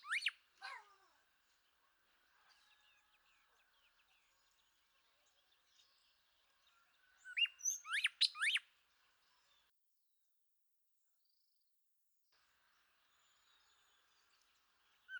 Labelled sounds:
Blue Mockingbird (Melanotis caerulescens)
- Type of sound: song